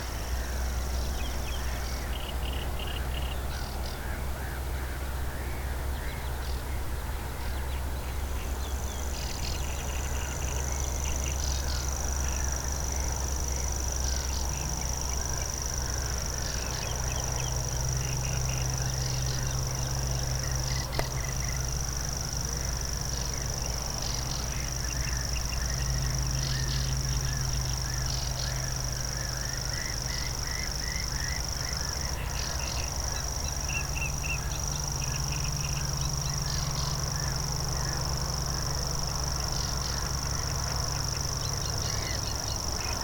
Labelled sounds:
Common Grasshopper Warbler (Locustella naevia)
- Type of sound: song
- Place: Kyrkbytjärn, Falun, Sweden
- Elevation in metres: 110
- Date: 2018-05-27 01:30
- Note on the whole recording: No filter or cuts is used. Recorded at a small lake in agricultural area predominantly covered with reed .Clear night with almost full-moon. No wind. Temperature about 14 degrees Celsius . Strongest signal at the end of recording 2:21 Also Heard: Great Reed-warbler heard frequently in distance 0:02 mixed with Sedge warbler at closer distance. Eurasian Bittern at 1:05